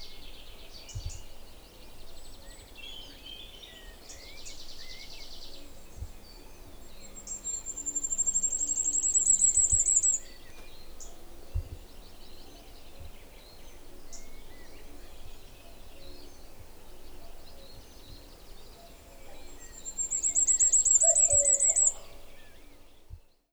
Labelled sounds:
Common Firecrest (Regulus ignicapilla)
- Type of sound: song